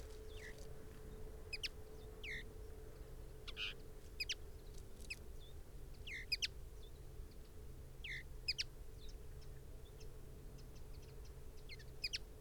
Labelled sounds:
Common Linnet (Linaria cannabina)
- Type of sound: call, flight call, song
- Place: Ryedale District (near Helperthorpe), North Yorkshire, England, United Kingdom
- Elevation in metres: 80
- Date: 2017-08-27 07:39
- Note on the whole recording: Linnet call ... song ... not filtered ... parabolic ... background noise